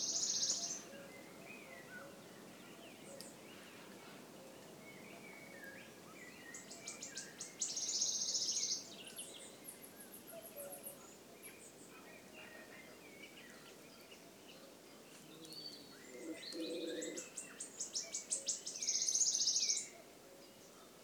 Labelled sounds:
Common Wood Pigeon (Columba palumbus)
- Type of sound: song